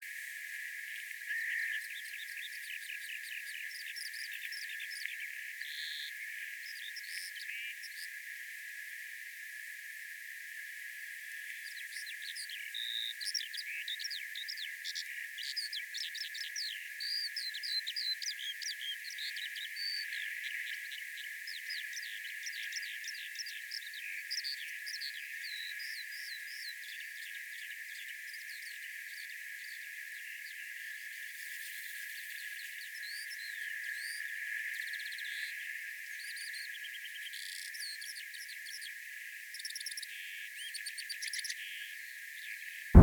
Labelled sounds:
Eurasian Skylark (Alauda arvensis)
- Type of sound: song
- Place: Cheboksary, gorod Cheboksary, Chuvash Republic, Russian Federation
- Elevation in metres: 140
- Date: 2014-04-01 08:00